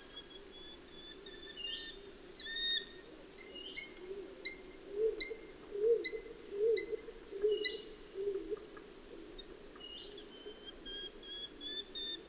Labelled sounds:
Eurasian Hobby (Falco subbuteo)
- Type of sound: song